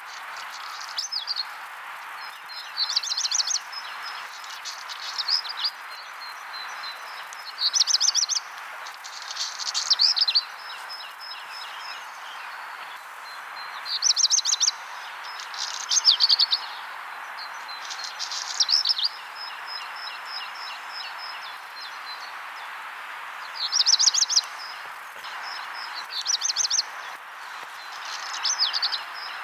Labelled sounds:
Black Redstart (Phoenicurus ochruros)
- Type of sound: song